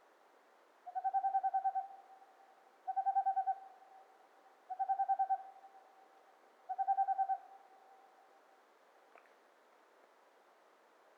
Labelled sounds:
Boreal Owl (Aegolius funereus)
- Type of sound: song